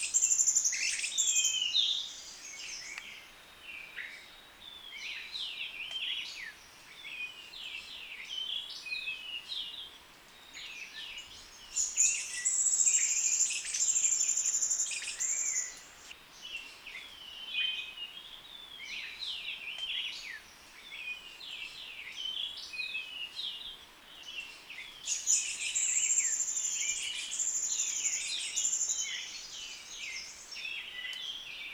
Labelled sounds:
Roraiman Flycatcher (Myiophobus roraimae)
- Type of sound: song